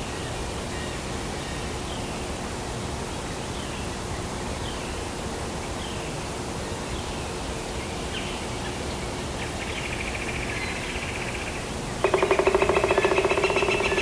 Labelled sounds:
Pileated Woodpecker (Dryocopus pileatus)